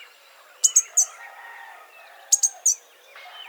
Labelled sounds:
Grey Pileated Finch (Coryphospingus pileatus)
- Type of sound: call
- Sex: male
- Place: Mana Dulce, Cundinamarca, Colombia
- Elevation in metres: 380
- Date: 2020-03-26 08:30